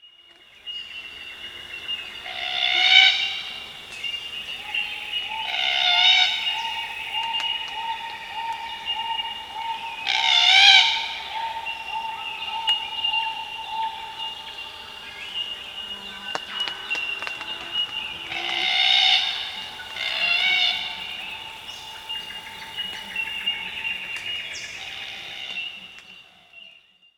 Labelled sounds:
Glossy Black Cockatoo (Calyptorhynchus lathami)
- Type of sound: call
- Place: Dharug National Park (near Gunderman), New South Wales, Australia
- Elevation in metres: 220
- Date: 2015-04-01 08:00